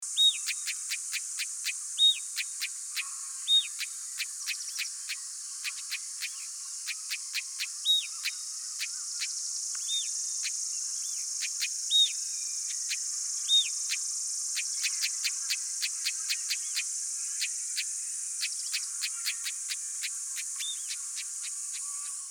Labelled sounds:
Pied Bush Chat (Saxicola caprata)
- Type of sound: call, song
- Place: Aldona, North Goa, Goa, India
- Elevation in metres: 0
- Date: 2012-05-05 18:42